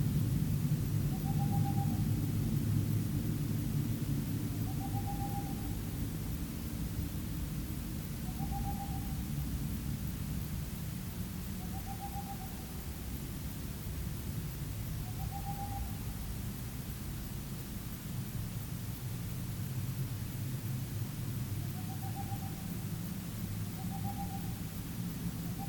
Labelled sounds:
Boreal Owl (Aegolius funereus)